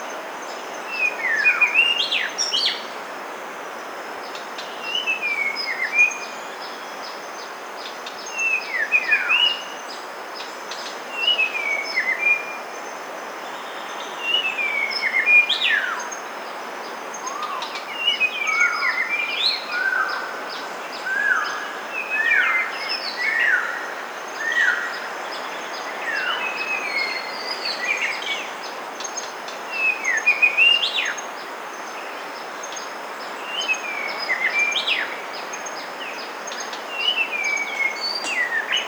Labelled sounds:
White-vented Shama (Copsychus niger)
- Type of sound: song